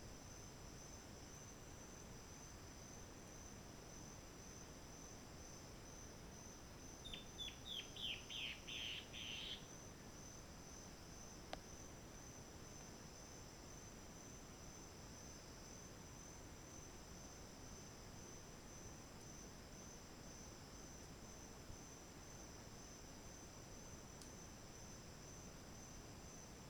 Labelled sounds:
Peruvian Warbling Antbird (Hypocnemis peruviana)
- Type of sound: song